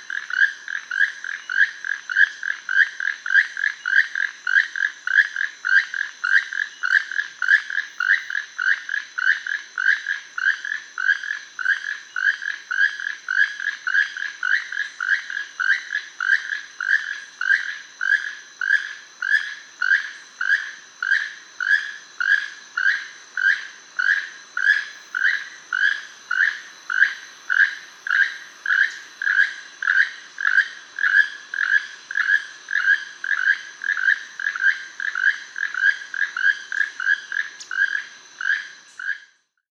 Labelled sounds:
Keel-billed Toucan (Ramphastos sulfuratus)
- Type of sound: song